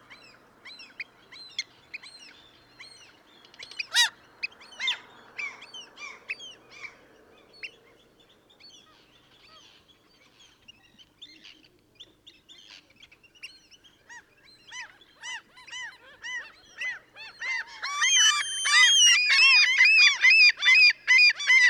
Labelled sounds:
Common Gull (Larus canus)